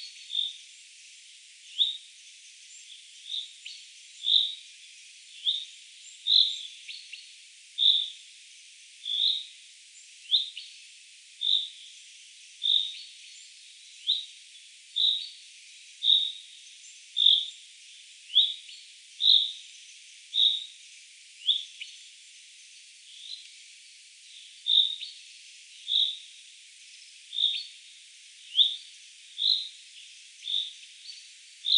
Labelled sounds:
Common Chaffinch (Fringilla coelebs)